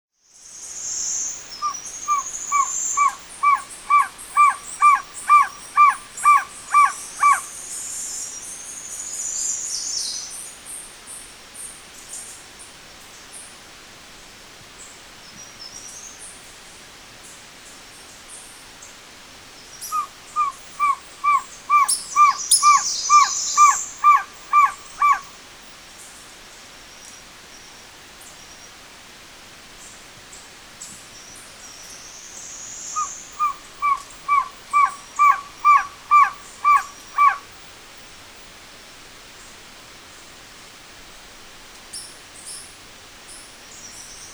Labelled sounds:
Choco Trogon (Trogon comptus)
- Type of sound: song
- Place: Milpe Garden, Ecuador
- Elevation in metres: 1100
- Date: 2012-01-19 8:55
- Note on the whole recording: Natural vocalization. Singing in canopy at 'Milpe Gardens' down the road from the main reserve